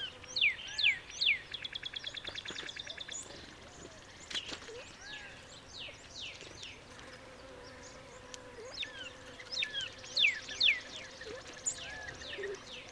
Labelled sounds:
Gambel's Quail (Callipepla gambelii)
- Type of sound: soft calls